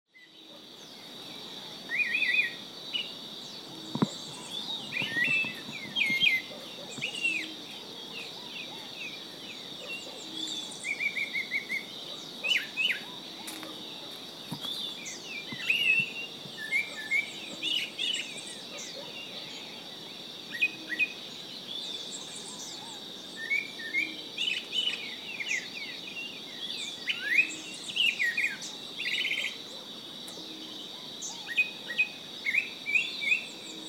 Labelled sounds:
Maranon Thrush (Turdus maranonicus)
- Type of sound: song
- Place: El Progreso, Zumba, Zamora Chinchipe, Ecuador
- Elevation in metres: 1500
- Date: 2016-10-08 09:30